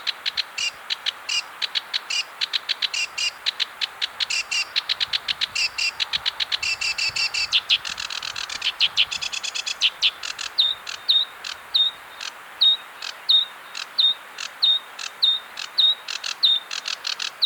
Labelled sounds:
Sedge Warbler (Acrocephalus schoenobaenus)
- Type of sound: song